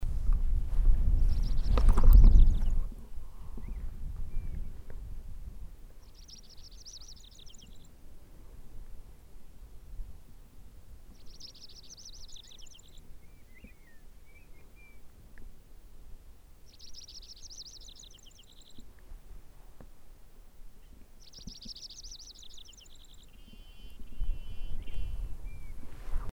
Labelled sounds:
Ochre-breasted Pipit (Anthus nattereri)
- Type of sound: song
- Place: Estancia San Simon (ruta 174), Santo Tome, Corrientes, Argentina
- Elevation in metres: 50
- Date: 2011-09-07